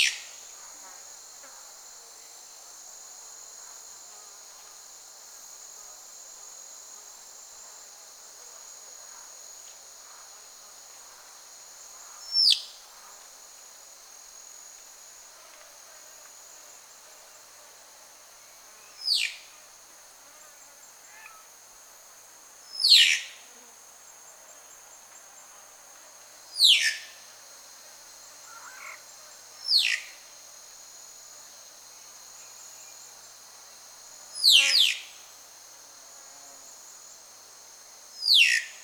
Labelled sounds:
Long-tailed Myna (Mino kreffti)
- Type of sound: call